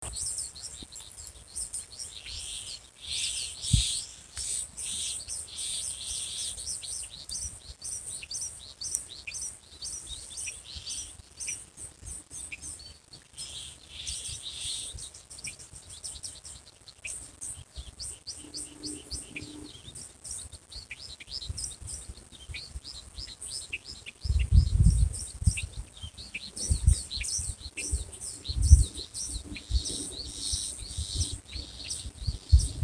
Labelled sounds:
Oriental Skylark (Alauda gulgula)
- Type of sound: call, song
- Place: Bhuigaon Beach, Nala Sopara, Thane, Maharashtra, India
- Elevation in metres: 0
- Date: 2020-12-12 11:20